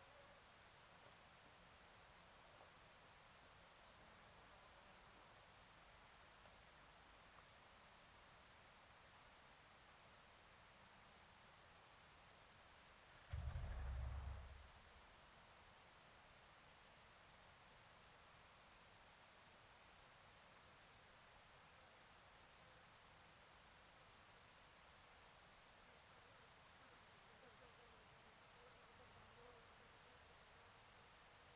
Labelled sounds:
White-rumped Swift (Apus caffer)
- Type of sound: begging call
- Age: juvenile
- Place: Córdoba (near Santa María de Trassierra), Córdoba, Andalucía, Spain
- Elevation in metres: 360
- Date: 2021-10-06
- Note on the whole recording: Adulto que entra al nido a cebar a sus pollos. El hábitat consiste en el drenaje de una carretera que circula por una zona escarpada cubierta de bosque mediterráneo. Allí una golondrina dáurica ha construido su nido que fue usurpado por estos vencejos